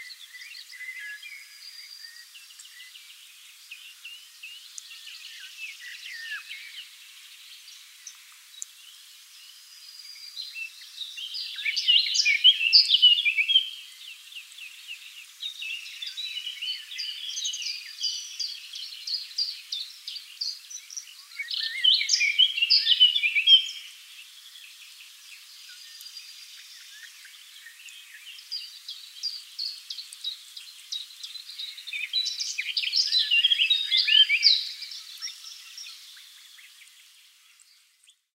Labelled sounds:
Eurasian Blackcap (Sylvia atricapilla)
- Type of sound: song